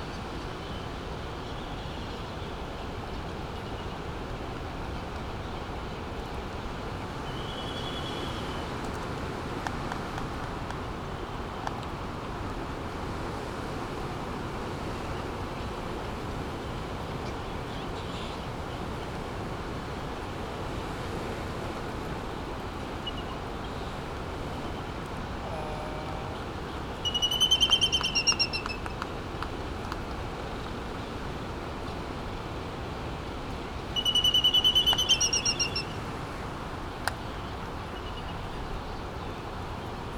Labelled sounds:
Laysan Albatross (Phoebastria immutabilis)
- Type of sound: display